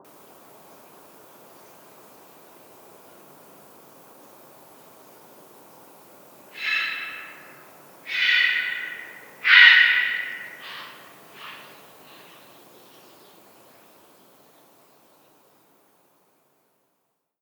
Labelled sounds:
Grey Heron (Ardea cinerea)
- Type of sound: nocturnal flight call
- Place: Arnhem, Arnhem, Gelderland, Netherlands
- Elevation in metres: 10
- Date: 2019-11-21 03:30